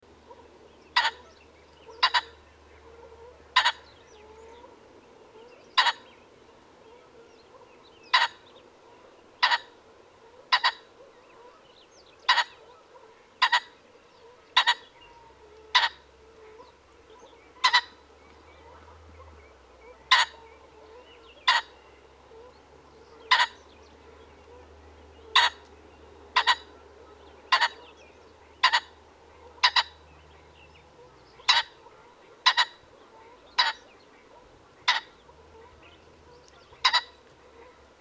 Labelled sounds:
Common Pheasant (Phasianus colchicus)
- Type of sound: call
- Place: Ryholm, Västergötland, Sweden
- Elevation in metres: 90
- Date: 2013-05-07 21:56